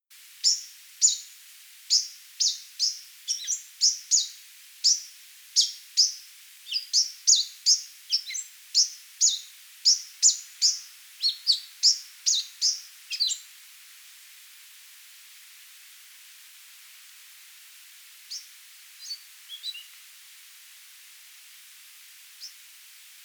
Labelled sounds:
White-tailed Crested Flycatcher (Elminia albonotata)
- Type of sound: call
- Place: Dibililo camp, Mafwemiro forest, Mpwapwa, Dodoma Region, Tanzania
- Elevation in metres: 1972
- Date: 2019-06-13 16:04